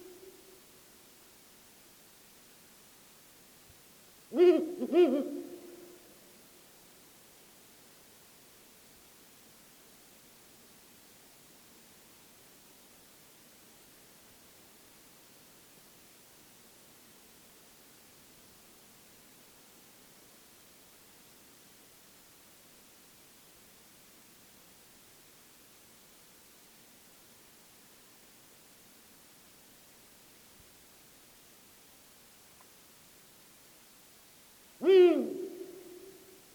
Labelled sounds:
Ural Owl (Strix uralensis)
- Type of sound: song